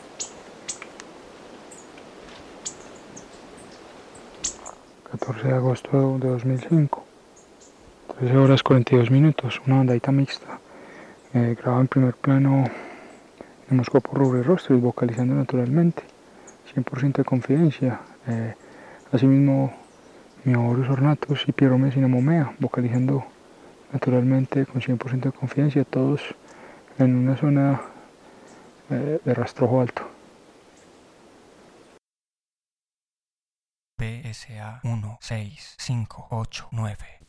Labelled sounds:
Grey-hooded Bush Tanager (Cnemoscopus rubrirostris)
- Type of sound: call